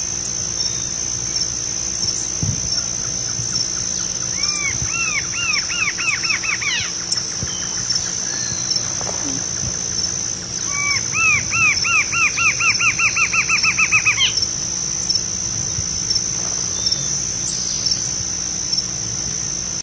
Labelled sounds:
Rufous-winged Antshrike (Thamnophilus torquatus)
- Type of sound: song